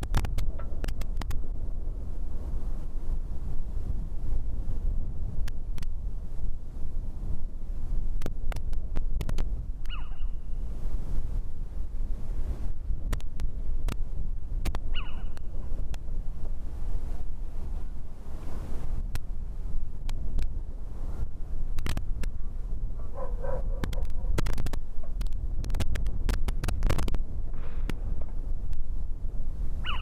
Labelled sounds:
Little Owl (Athene noctua)
- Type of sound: call